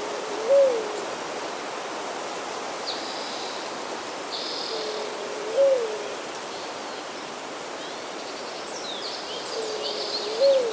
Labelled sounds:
Mourning Dove (Zenaida macroura)
- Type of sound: call